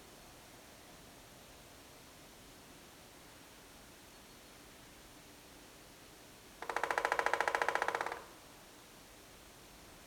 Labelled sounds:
Eurasian Three-toed Woodpecker (Picoides tridactylus)
- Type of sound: drumming